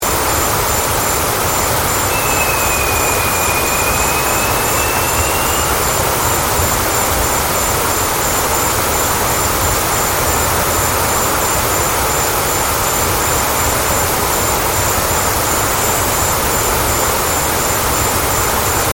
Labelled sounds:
Rufous-capped Antthrush (Formicarius colma)
- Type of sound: song
- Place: La Macarena, Meta, Colombia
- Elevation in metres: 250
- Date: 2021-09-01 06:48